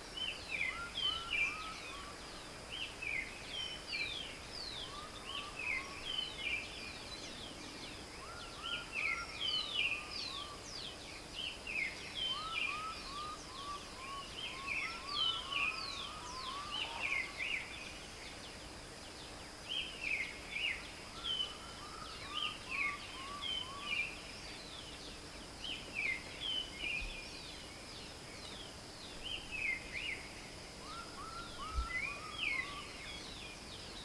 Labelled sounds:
Great Thrush (Turdus fuscater)